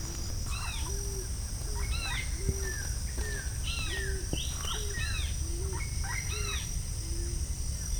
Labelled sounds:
Scaled Pigeon (Patagioenas speciosa)
- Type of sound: song
- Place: Araguaína, Tocantins Chácara do Pedro Araujo, Brazil
- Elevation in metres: 220
- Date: 2023-07-11 6:27